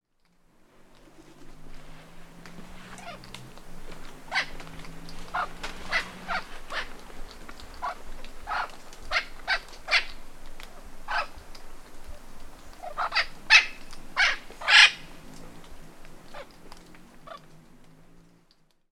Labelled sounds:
Yellow-eared Parrot (Ognorhynchus icterotis)
- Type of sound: call
- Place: Alto de Ventanas, Colombia
- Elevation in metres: 2850